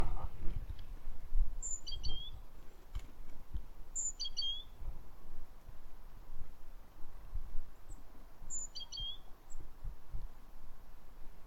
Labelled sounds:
Great Tit (Parus major)
- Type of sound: call
- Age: adult
- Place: Peine (near Edemissen), Niedersachsen, Germany
- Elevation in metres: 50
- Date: 2021-01-09 14:55
- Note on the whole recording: Unusual Call